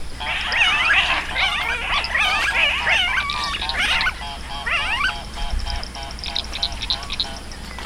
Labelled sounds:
Smooth-billed Ani (Crotophaga ani)
- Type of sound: call
- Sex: female, male
- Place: Itapiranga, Amazonas, Brazil
- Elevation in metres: 10
- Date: 2017-02-23 07:30